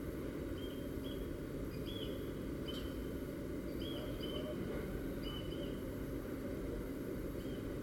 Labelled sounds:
Eurasian Oystercatcher (Haematopus ostralegus)
- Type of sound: flight call, nocturnal flight call
- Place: Barcelona, Barcelona, Catalunya, Spain
- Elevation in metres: 80
- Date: 2022-09-15 23:00